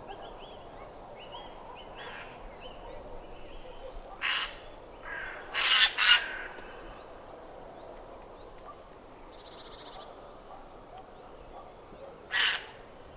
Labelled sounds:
Eurasian Jay (Garrulus glandarius)